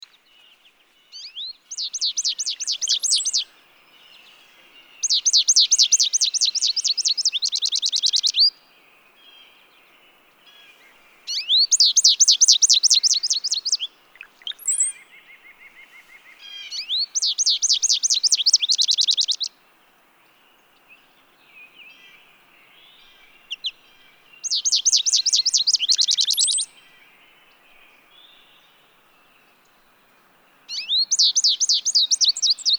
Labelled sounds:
American Goldfinch (Spinus tristis)
- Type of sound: call, song
- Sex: male
- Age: adult
- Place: Elsen's Hill, DuPage County, Illinois, United States
- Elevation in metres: 240
- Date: 2020-05-11 07:32